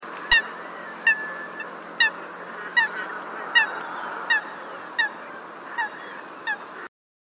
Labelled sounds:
Eurasian Coot (Fulica atra)
- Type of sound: call
- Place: Lapeyrouse, Ain, Auvergne-Rhône-Alpes, France
- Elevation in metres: 280
- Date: 2020-01-11 09:00